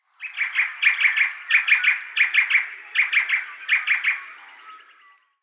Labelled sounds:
Noisy Miner (Manorina melanocephala)
- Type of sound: call
- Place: Capertee National Park, NSW, Australia
- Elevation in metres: 440
- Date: 2015-08-21 09:00